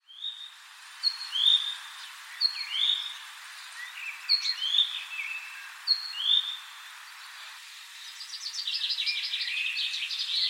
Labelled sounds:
Common Chaffinch (Fringilla coelebs)
- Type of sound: call, song
- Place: Langgewann, Heidelberg, Baden-Württemberg, DE (49.422, 8.678), Germany
- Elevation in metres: 110
- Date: 2021-03-23 14:59